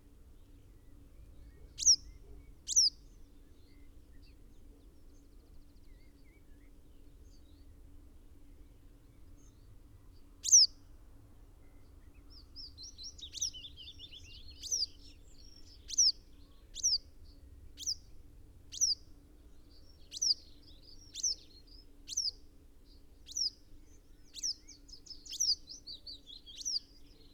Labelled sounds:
Western Yellow Wagtail (Motacilla flava)